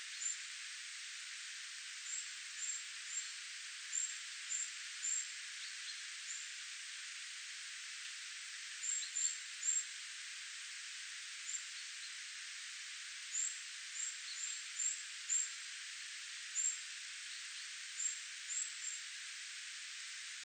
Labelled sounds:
Goldcrest (Regulus regulus)
- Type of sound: call